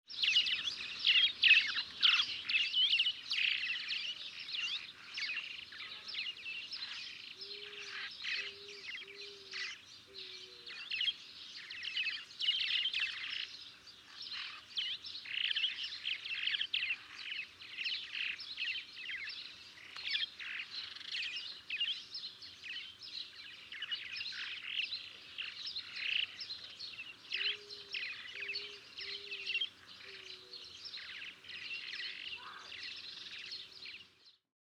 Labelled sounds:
Southern Martin (Progne elegans)
- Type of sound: call
- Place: Miramar west side, Córdoba, Argentina
- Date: 2013-10-27 16:00